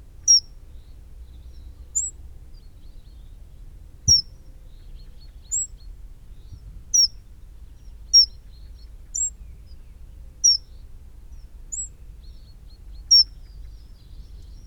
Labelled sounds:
Dunnock (Prunella modularis)
- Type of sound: call